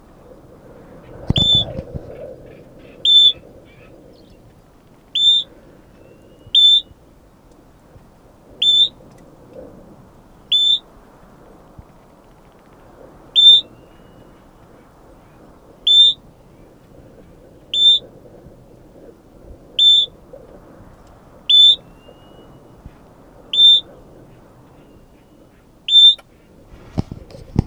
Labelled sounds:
Ant-eating Chat (Myrmecocichla formicivora)
- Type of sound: call
- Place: The Willows, Bloemfontein, Municipality, Free State, South Africa
- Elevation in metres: 1300
- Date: 2023-11-19 10:00